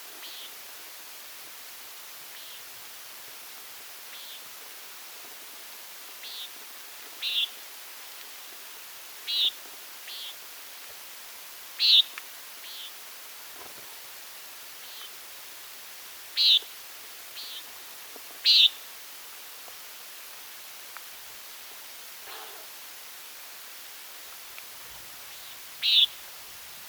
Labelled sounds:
Common Nighthawk (Chordeiles minor)